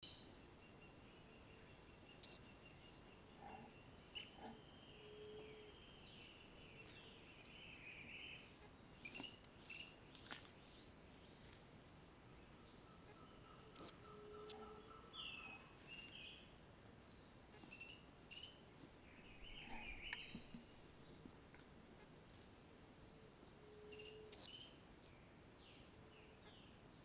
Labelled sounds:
Half-collared Sparrow (Arremon semitorquatus)
- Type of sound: song
- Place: Fazenda Colorado, Londrina - PR, Brazil
- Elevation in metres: 500
- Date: 2014-10-16 09:07